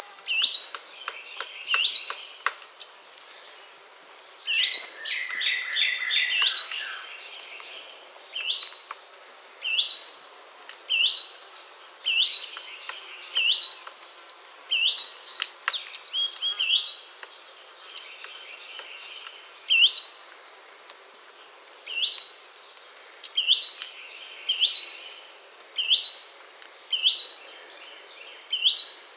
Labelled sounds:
Hutton's Vireo (Vireo huttoni)
- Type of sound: song
- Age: adult
- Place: Rocksprings, Edwards County, Texas, United States
- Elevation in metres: 550
- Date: 2020-07-04 07:55